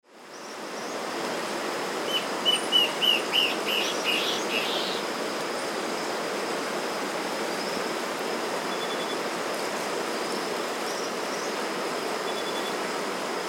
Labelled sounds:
Peruvian Warbling Antbird (Hypocnemis peruviana)
- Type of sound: song
- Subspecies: saturata
- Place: Reserva Maicu, Nangaritza, Zamora Chinchipe, Ecuador
- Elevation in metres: 850
- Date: 2014-08-02 08:30